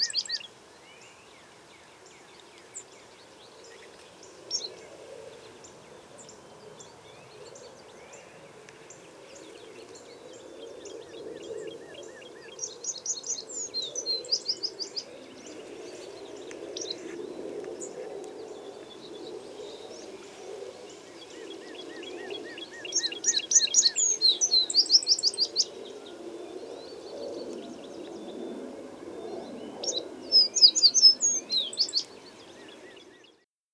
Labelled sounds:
American Tree Sparrow (Spizelloides arborea)
- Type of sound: song